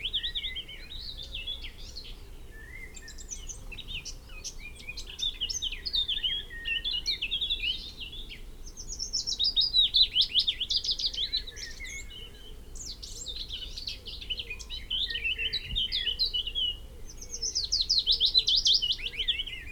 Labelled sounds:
Willow Warbler (Phylloscopus trochilus)
- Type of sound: song